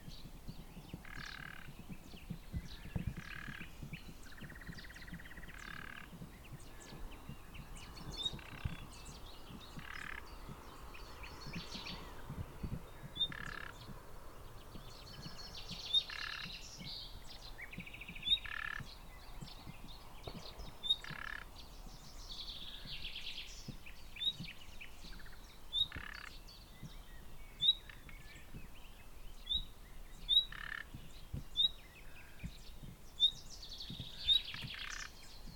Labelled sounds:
Common Nightingale (Luscinia megarhynchos)
- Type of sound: alarm call
- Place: Arrondissement d'Amiens (near Daours), Somme, Hauts-de-France, France
- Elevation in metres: 30
- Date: 2022-05-30 11:58